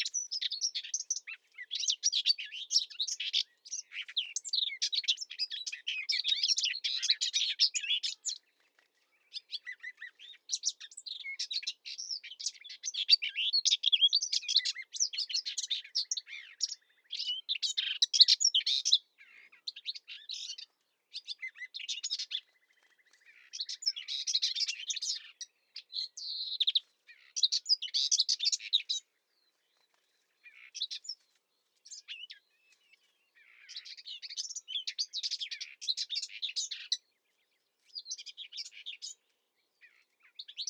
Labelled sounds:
Common Whitethroat (Curruca communis)